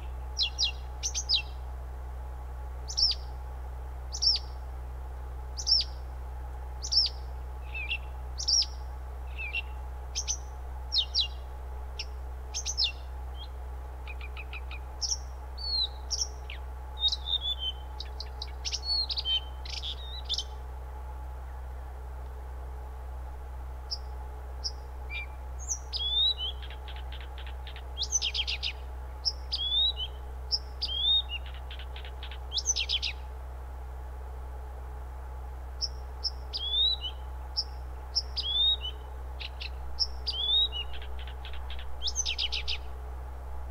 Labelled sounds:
Blyth's Reed Warbler (Acrocephalus dumetorum)